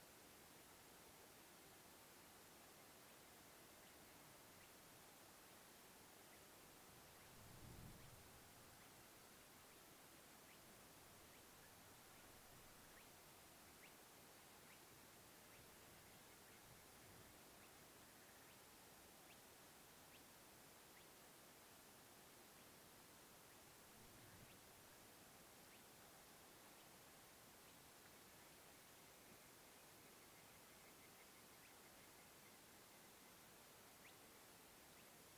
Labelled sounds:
Spotted Crake (Porzana porzana)
- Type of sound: song